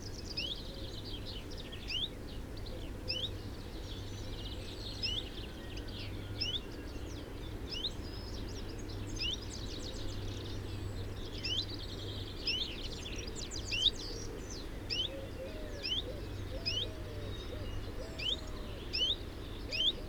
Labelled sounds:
Common Chiffchaff (Phylloscopus collybita)